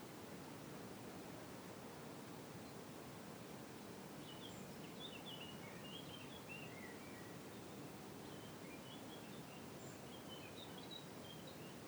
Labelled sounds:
Eurasian Blackcap (Sylvia atricapilla)